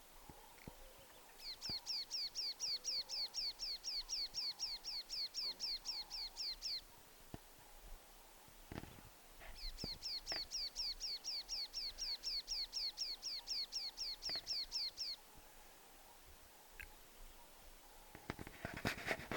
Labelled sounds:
Rufous-eared Warbler (Malcorus pectoralis)
- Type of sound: call